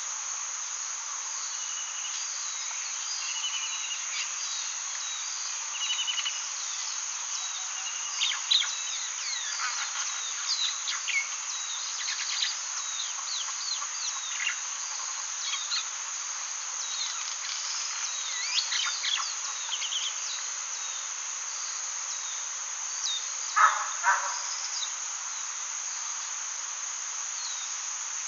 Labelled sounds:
Common Myna (Acridotheres tristis)
- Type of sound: call